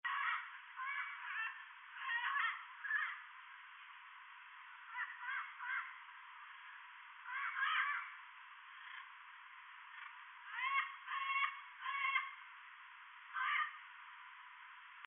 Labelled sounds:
Yellow-naped Amazon (Amazona auropalliata)
- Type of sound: song
- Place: UES Campus central, San Salvador, San Salvador, El Salvador
- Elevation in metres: 700
- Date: 2013-08-28 17:30